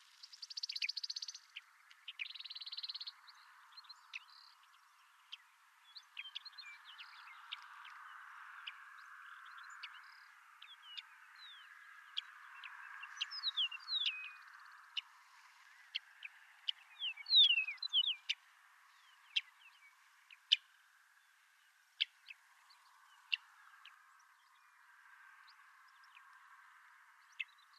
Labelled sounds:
Western Meadowlark (Sturnella neglecta)